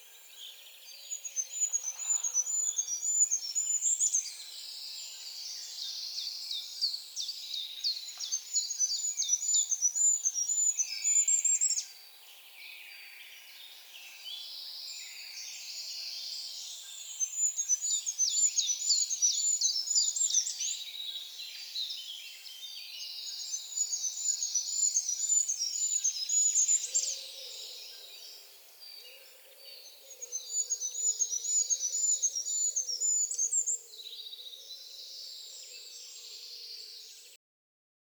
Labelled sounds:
Goldcrest (Regulus regulus)
- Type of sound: song